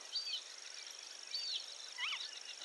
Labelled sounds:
Western Marsh Harrier (Circus aeruginosus)
- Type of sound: flight call
- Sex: female, male
- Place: Lawki Swamp, Biebrza NP, Gm. Trzcianne, moniecki, podlaskie, Poland
- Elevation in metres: 100
- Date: 2020-05-20 04:00
- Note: automatic recorder; display flight early morning